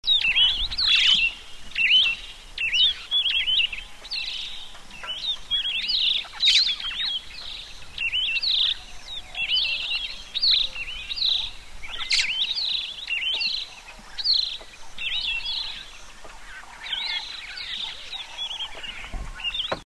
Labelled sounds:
Yellow-throated Longclaw (Macronyx croceus)
- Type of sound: flight call
- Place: northeast of Lk Mburo NP, Uganda
- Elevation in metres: 1295
- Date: 2015-09-11 18:09